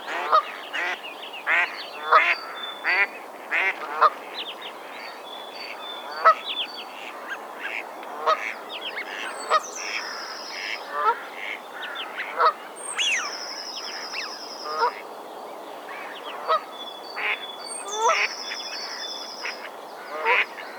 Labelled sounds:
Mallard (Anas platyrhynchos)
- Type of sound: call